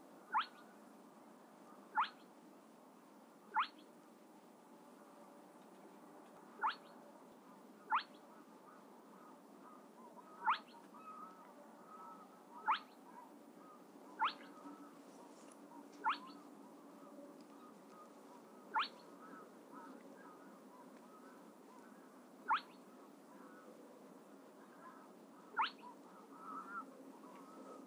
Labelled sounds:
Spotted Crake (Porzana porzana)
- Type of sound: song